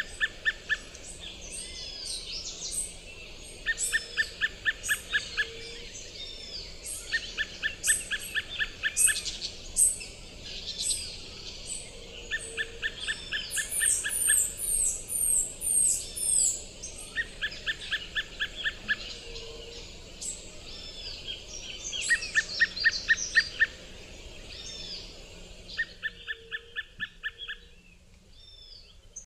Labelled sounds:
Northern White-fringed Antwren (Formicivora intermedia)
- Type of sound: song